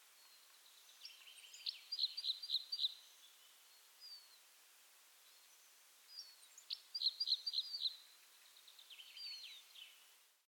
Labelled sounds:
Red Crossbill (Loxia curvirostra)
- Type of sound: song